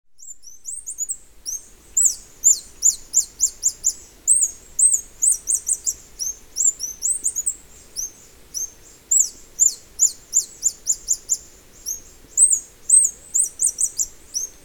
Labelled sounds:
Reddish Hermit (Phaethornis ruber)
- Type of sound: song
- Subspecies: ruber
- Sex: male
- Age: adult
- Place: Lençóis, State of Bahia, Brazil
- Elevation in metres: 340
- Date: 2020-07-23 10:00